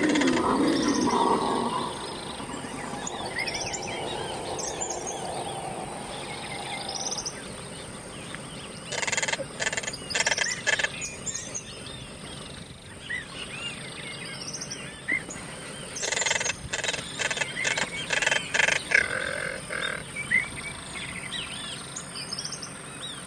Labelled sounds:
Crested Caracara (Caracara plancus)
- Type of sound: call